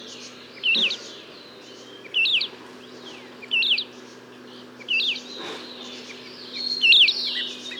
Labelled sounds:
Brown Bullfinch (Pyrrhula nipalensis)
- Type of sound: call
- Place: Xitou, Taiwan
- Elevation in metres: 1200
- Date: 2020-07-19 08:30